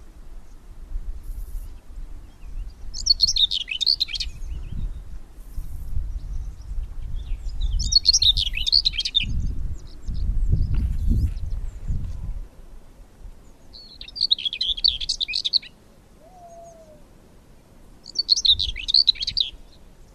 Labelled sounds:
Common Whitethroat (Curruca communis)